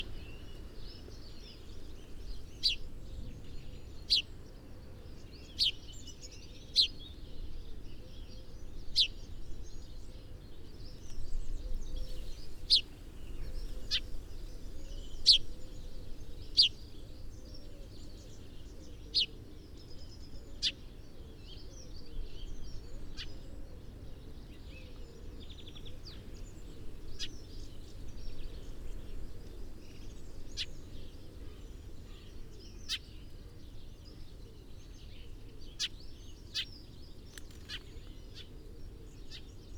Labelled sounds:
Eurasian Tree Sparrow (Passer montanus)
- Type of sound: call
- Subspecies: montanus
- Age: adult
- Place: Ryedale District (near Helperthorpe), North Yorkshire, England, United Kingdom
- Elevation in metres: 80
- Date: 2021-02-19 06:59